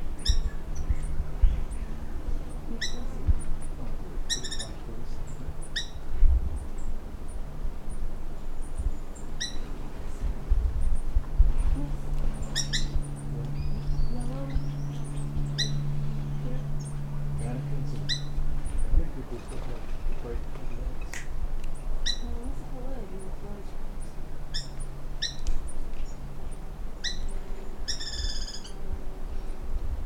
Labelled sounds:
Grass-green Tanager (Chlorornis riefferii)
- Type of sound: alarm call